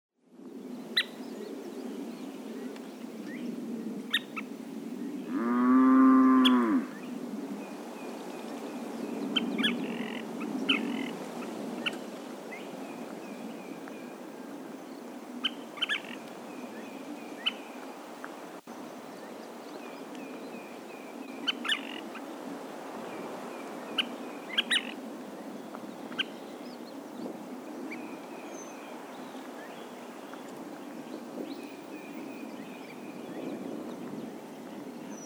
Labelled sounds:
Scissor-tailed Flycatcher (Tyrannus forficatus)
- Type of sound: dawn song, flight call
- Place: Edinburg, Hidalgo, Texas, United States
- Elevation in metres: 20
- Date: 2017-04-28 06:30
- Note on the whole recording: Dawn song given in response to playback from a perched male bird about 1.5m off ground on fence amid open south Texas brushland. At about 1:17, the rattle sound was given as the bird changed perches